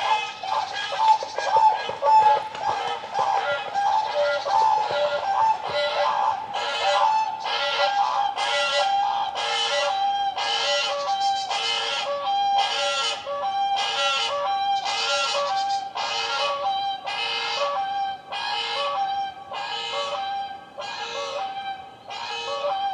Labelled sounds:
Whooper Swan (Cygnus cygnus)
- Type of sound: call